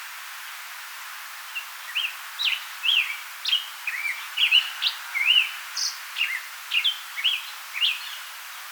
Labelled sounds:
Black-headed Grosbeak (Pheucticus melanocephalus)
- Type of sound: song
- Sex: male
- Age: adult
- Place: 2310 North Wygant Street, North Portland, Multnomah County, Oregon, United States
- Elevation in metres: 60
- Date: 2020-05-21 07:28